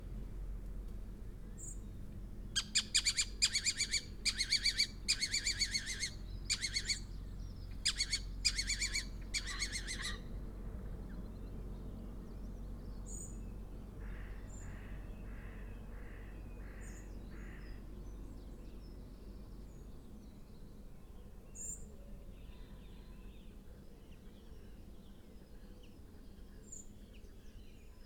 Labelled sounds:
Little Owl (Athene noctua)
- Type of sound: call
- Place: Ryedale District (near Helperthorpe), North Yorkshire, England, United Kingdom
- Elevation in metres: 70
- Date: 2017-03-25 04:29
- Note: Little owl call ... not filtered ... parabolic ... background noise ... recorded close to nest site